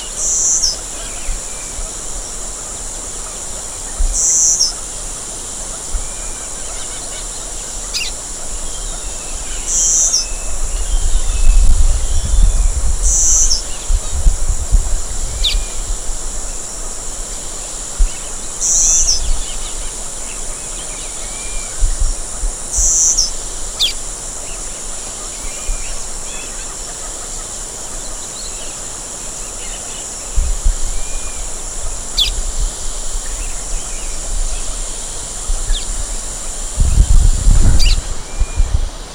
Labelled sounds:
Blue-black Grassquit (Volatinia jacarina)